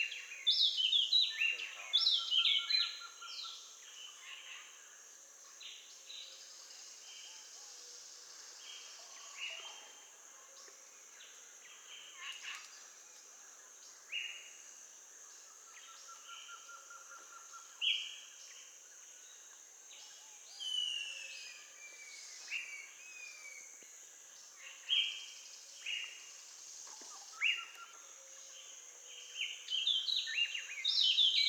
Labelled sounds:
Fawn-breasted Wren (Cantorchilus guarayanus)